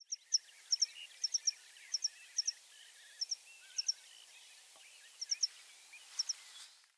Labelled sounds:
Meadow Pipit (Anthus pratensis)
- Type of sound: alarm call, call
- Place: Rõude, Lääne-Nigula Parish, Lääne maakond, Estonia
- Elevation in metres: 10
- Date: 2021-04-19 18:30
- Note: Tsip-calls. HPF